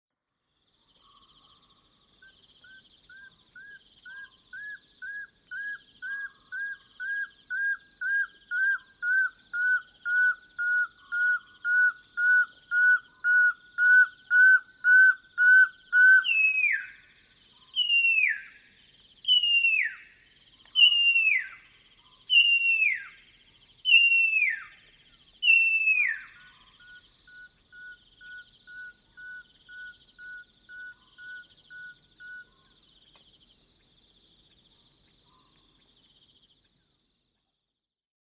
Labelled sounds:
Pearl-spotted Owlet (Glaucidium perlatum)
- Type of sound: song
- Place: Limpopo River, Botswana
- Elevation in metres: 550
- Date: 2023-09-05 22:00